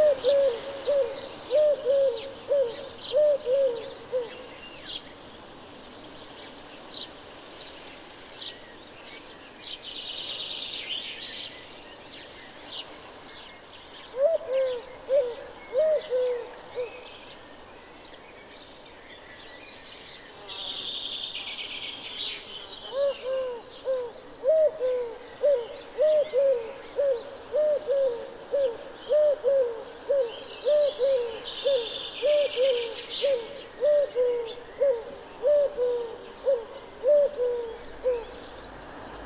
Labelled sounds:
Eurasian Collared Dove (Streptopelia decaocto)
- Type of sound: song